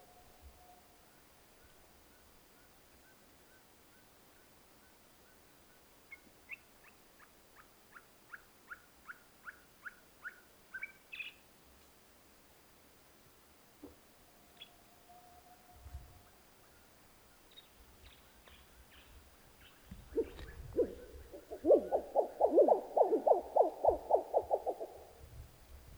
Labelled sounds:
Colima Pygmy Owl (Glaucidium palmarum)
- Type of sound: call